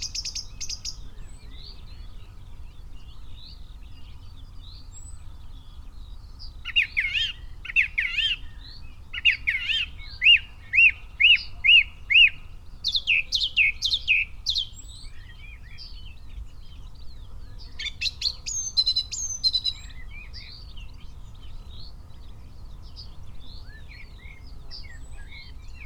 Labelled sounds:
Song Thrush (Turdus philomelos)
- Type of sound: song